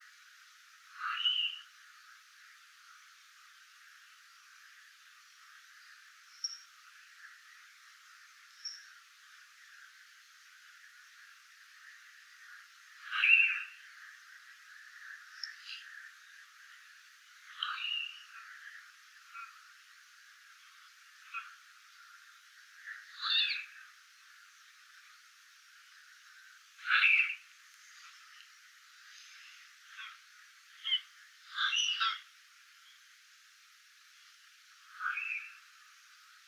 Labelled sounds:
Mute Swan (Cygnus olor)
- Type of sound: call
- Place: Maarssen, Maarssen, Utrecht, Netherlands
- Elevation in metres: 0
- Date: 2017-01-19 12:00
- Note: "Mute" swans are not always mute